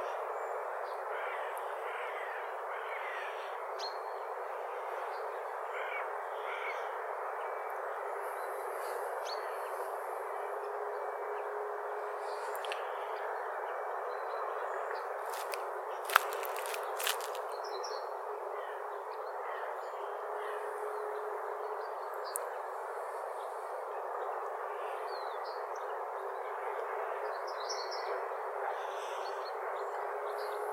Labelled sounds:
Yellowhammer (Emberiza citrinella)
- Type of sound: song